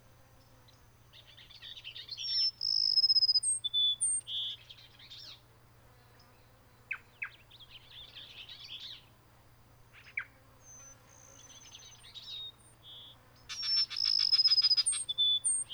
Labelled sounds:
Cassin's Sparrow (Peucaea cassinii)
- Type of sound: song